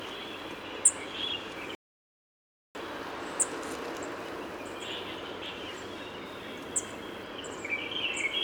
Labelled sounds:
Black-faced Bunting (Emberiza spodocephala)
- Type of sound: call
- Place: Dongyin Nursery, Taiwan
- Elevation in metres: 20
- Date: 2021-04-17 06:30